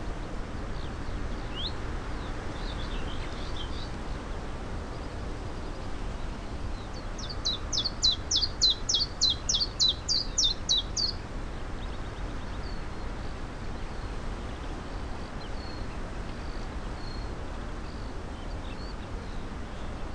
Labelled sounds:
Common Chiffchaff (Phylloscopus collybita)